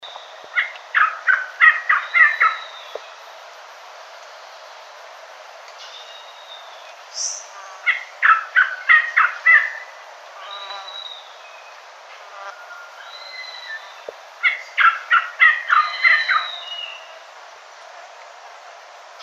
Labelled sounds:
Stripe-faced Greenbul (Arizelocichla striifacies)
- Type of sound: song
- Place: Taita Hills, Chawia Forest, Kenya
- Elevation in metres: 1600
- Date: 2012-01-10